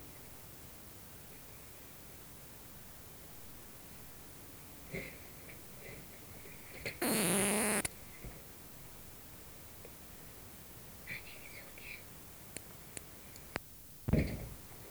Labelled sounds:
Poecilimon pulcher
- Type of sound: calling song
- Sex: male
- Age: adult
- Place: Aydin, Dilek Yarimadasi Milli Parki (ca. 20 km wsw Söke) (27° 12' E, 37° 42' N), elev. 5 m, coll. K.-G. Heller, location: loc_HEL00002, Turkey
- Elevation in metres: 5
- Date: 2000-06-11
- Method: studio recording
- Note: original filename: POPU0001.wav